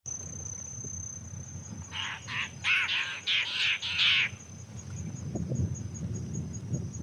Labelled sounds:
Chalk-browed Mockingbird (Mimus saturninus)
- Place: Patrocínio, Minas Gerais State, Brazil
- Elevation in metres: 950
- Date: 2022-04-01 07:00